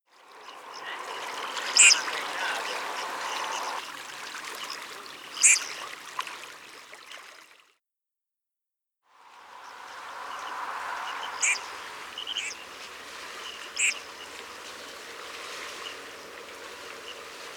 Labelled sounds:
Red-crested Pochard (Netta rufina)
- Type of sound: call
- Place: Navene, Malcesine, Verona, Veneto, Italy
- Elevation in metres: 60
- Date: 2012-03-03 10:00